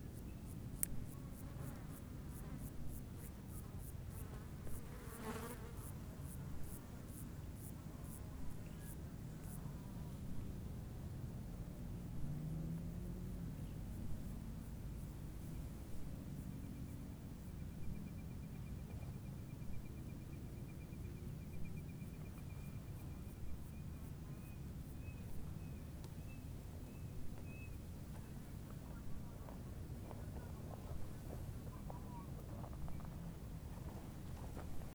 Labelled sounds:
Darwin's Nothura (Nothura darwinii)
- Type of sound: song